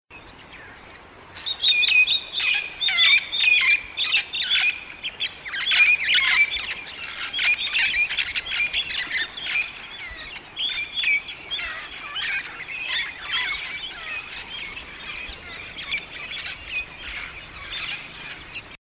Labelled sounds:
Red-lored Amazon (Amazona autumnalis)
- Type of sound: call
- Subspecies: lilacina
- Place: Santa Elena: Las Balsas 95 m, Ecuador
- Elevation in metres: 95
- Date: 2022-07-09 18:19